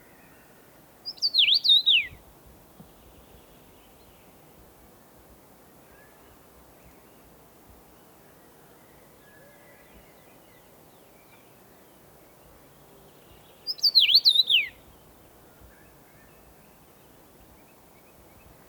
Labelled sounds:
Common Rosefinch (Carpodacus erythrinus)
- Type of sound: song